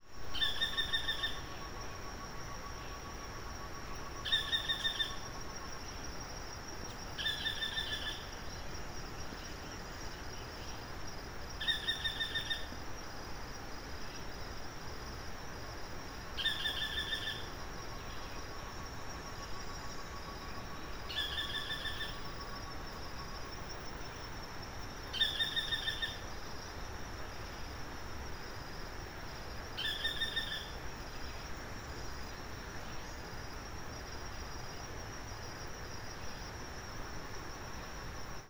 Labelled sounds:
White-eyed Foliage-gleaner (Automolus leucophthalmus)
- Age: adult
- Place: Minas Kue, Ybycuí, Paraguarí, Paraguay
- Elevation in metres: 110
- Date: 2023-10-26 09:30